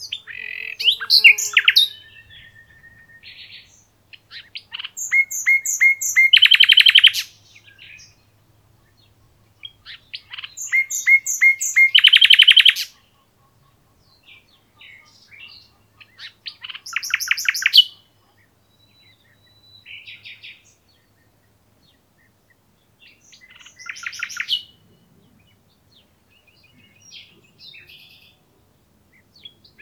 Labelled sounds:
Common Nightingale (Luscinia megarhynchos)
- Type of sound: song